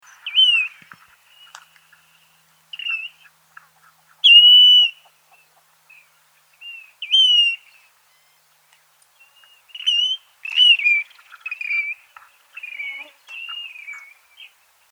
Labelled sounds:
Blue-naped Mousebird (Urocolius macrourus)
- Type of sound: call
- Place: Aledeghi plains, Afar, Ethiopia
- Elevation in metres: 900
- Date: 2015-12-11